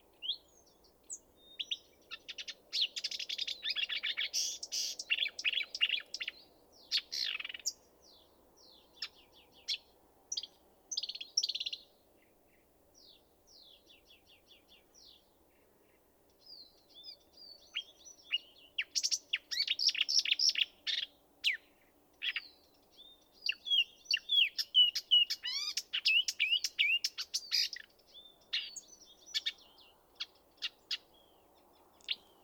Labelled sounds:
Marsh Warbler (Acrocephalus palustris)
- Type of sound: song